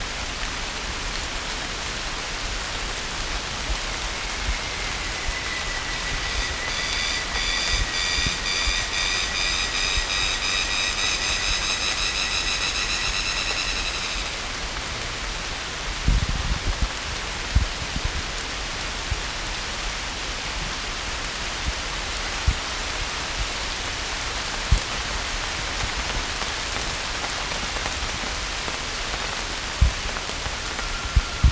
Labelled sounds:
Fire-tufted Barbet (Psilopogon pyrolophus)
- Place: Gede Pangrango National Park (blue lake to air panas), West Java Province, Java, Indonesia
- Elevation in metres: 1700
- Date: 2023-04-03 15:15